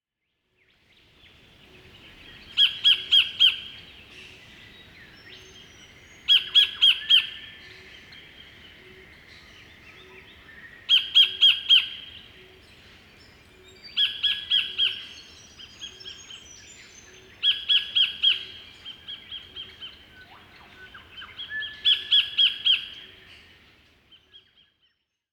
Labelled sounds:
Sacred Kingfisher (Todiramphus sanctus)
- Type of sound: song
- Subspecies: sanctus
- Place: Burralow Creek Campground, Blue Mountains, Australia
- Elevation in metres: 320
- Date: 2017-10-15 16:00